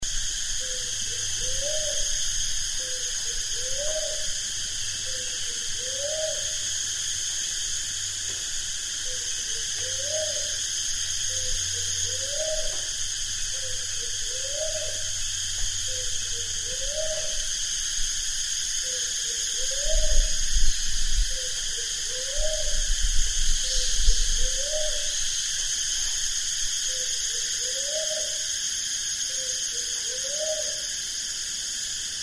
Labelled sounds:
Philippine Cuckoo-Dove (Macropygia tenuirostris)
- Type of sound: song
- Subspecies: phaea
- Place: Lanyu Township, Taitung County, Taiwan Province, Taiwan
- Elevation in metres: 60
- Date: 2015-04-14 11:21